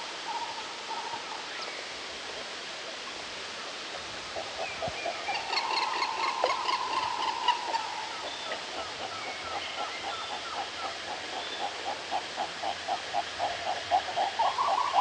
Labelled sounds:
Green Ibis (Mesembrinibis cayennensis)